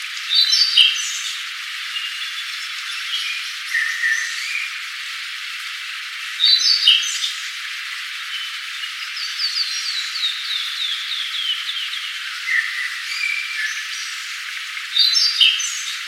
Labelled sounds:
Orange-billed Nightingale-Thrush (Catharus aurantiirostris)
- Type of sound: song
- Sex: male
- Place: Arroyo Hondo, Km 260 on Carretera 16 west of Yécora, Sonora, Mexico
- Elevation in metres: 1700
- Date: 2015-08-15 07:30
- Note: Sycamore riparian drainage with dense understory vegetation surrounded by pine-oak woodland on slopes. Amplification, low and high pass filters used in Audacity